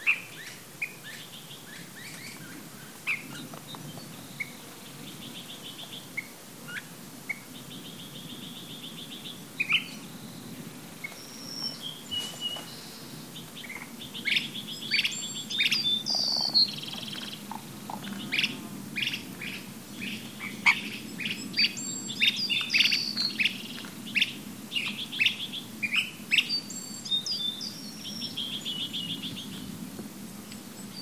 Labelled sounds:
Nutting's Flycatcher (Myiarchus nuttingi)
- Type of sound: call